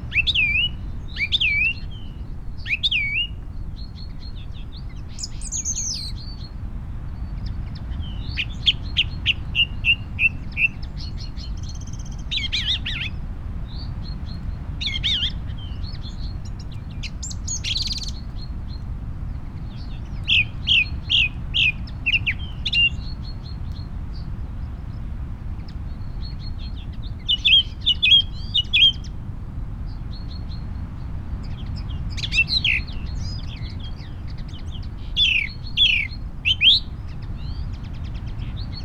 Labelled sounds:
Song Thrush (Turdus philomelos)
- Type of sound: song